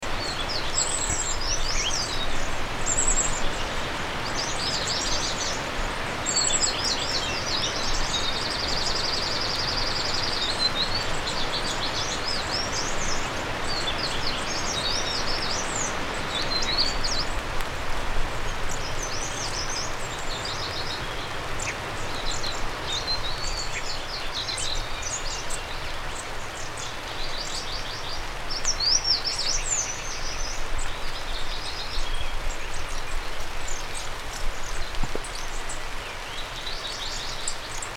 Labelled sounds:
Black-throated Bushtit (Aegithalos concinnus)
- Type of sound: call
- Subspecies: concinnus
- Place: Foping Nature Reserve, Qinling Mountains, Shaanxi, China
- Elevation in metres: 1500
- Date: 2012-05-22 05:55
- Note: small group of birds - same as in XC109963